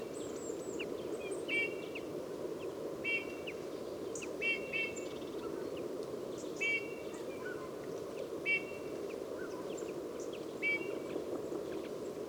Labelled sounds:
Eurasian Bullfinch (Pyrrhula pyrrhula)
- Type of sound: call
- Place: Pape, Rucavas pagasts, Latvia
- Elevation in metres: 0
- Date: 2005-10-18 11:16
- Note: A trumpet tone call could indicate a Russian origin